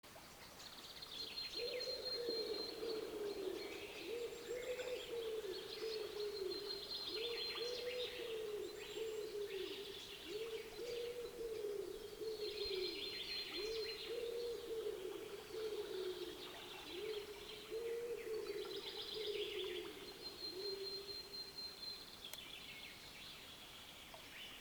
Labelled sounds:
Common Wood Pigeon (Columba palumbus)
- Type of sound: song
- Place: Borki, Alatyrskiy Rayon, Chuvashia Republic, Russian Federation
- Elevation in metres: 80
- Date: 2023-04-07 05:30